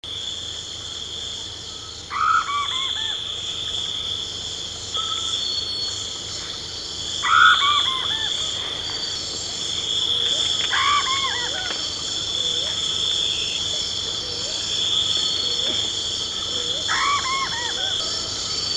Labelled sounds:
Blyth's Frogmouth (Batrachostomus affinis)
- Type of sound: call
- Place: Jelebu District (near Simpang Pertang), Negeri Sembilan, Malaysia
- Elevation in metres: 130
- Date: 1986-02-05 05:00
- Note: Maniacal screams probably of female. At least two birds present